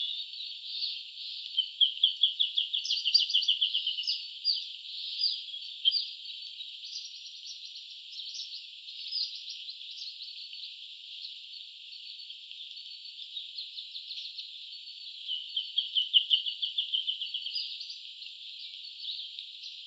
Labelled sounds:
Moustached Antwren (Myrmotherula ignota)
- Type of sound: song
- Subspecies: ignota
- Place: Luis Vargas Torres (Cab. en Playa de Oro) (near Playa de Oro), Eloy Alfaro, Esmeraldas, Ecuador
- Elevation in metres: 90
- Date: 2019-11-07 07:30